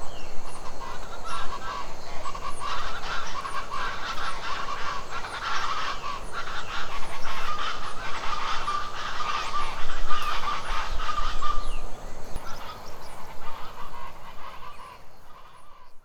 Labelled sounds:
Speckled Chachalaca (Ortalis guttata)
- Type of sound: song